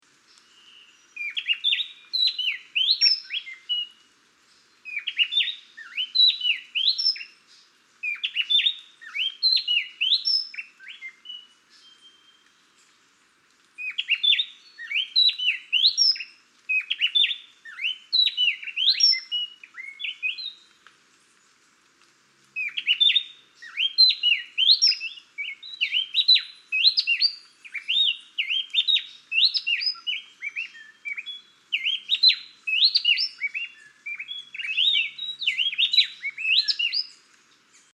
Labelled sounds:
Grey-breasted Wood Wren (Henicorhina leucophrys)
- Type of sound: song
- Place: Providencia road, Cerro de la Muerte, San José, Costa Rica
- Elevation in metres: 2700
- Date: 2010-03-19 05:55
- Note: (Background: Black-billed Nightingale Thrush)